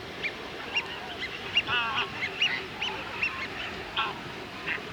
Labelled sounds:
Eurasian Wigeon (Mareca penelope)
- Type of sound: call, flight call, nocturnal flight call
- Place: Radonvilliers, Aube, Grand Est, France
- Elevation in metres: 140
- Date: 2022-01-01 00:00